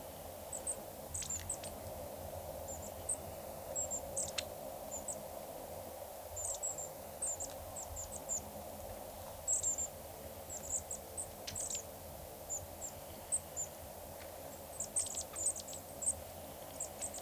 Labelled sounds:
Long-tailed Tit (Aegithalos caudatus)